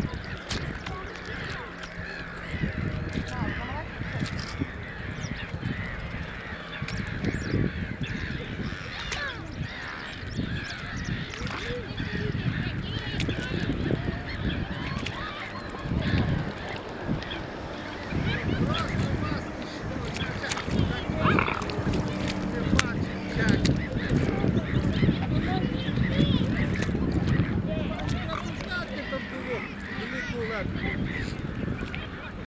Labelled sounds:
Mute Swan (Cygnus olor)
- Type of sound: call